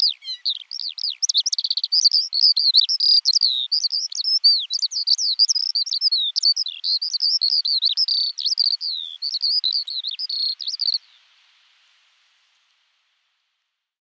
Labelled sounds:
Eurasian Skylark (Alauda arvensis)
- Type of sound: song